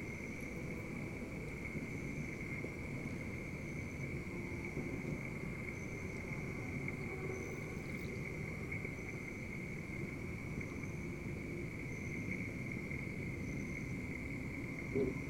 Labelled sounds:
Japanese Night Heron (Gorsachius goisagi)
- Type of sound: song